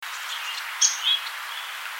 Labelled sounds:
Downy Woodpecker (Dryobates pubescens)
- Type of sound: call
- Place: 2310 North Wygant Street, North Portland, Multnomah County, Oregon, United States
- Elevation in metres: 60
- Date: 2019-05-02 08:07